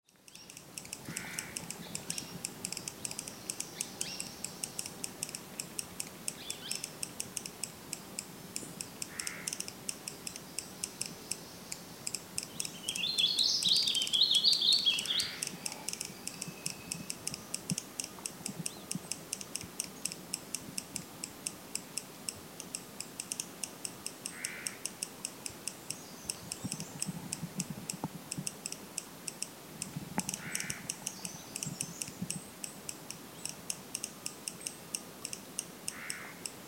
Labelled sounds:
Purple-throated Sunangel (Heliangelus viola)
- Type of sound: call
- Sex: male
- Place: Parque Universitario (PUEAR), Universidad Nacional de Loja, Loja, Ecuador
- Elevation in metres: 2300
- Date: 2014-11-01 10:00